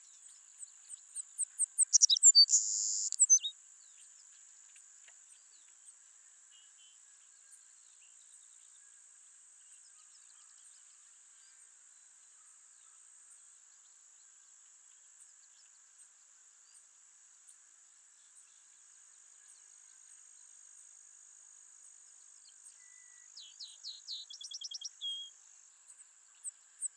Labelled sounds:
Savannah Sparrow (Passerculus sandwichensis)
- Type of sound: song
- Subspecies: brunnescens
- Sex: male
- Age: adult
- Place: Toluca de Lerdo, Toluca, Estado de México, Mexico
- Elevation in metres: 2700
- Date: 2021-07-12 10:30